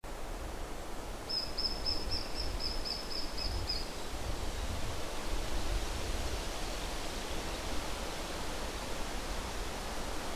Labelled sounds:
Lesser Spotted Woodpecker (Dryobates minor)
- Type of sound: call
- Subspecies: hortorum
- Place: Sokas, Latvia
- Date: 2009-08-26 11:00
- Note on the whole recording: call female